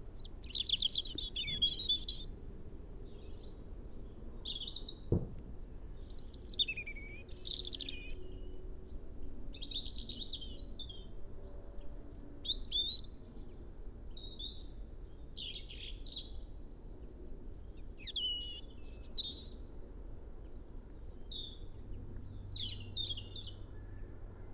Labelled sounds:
European Robin (Erithacus rubecula)
- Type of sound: song